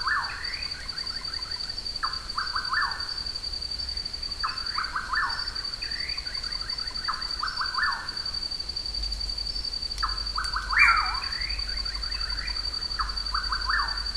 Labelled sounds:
Pauraque (Nyctidromus albicollis)
- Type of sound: song